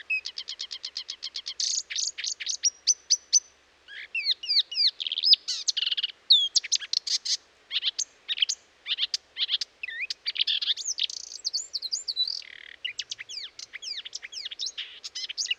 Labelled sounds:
Marsh Warbler (Acrocephalus palustris)
- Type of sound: song
- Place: Lelystad, Lelystad, Flevoland, Netherlands
- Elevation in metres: 0
- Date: 2022-06-05 04:05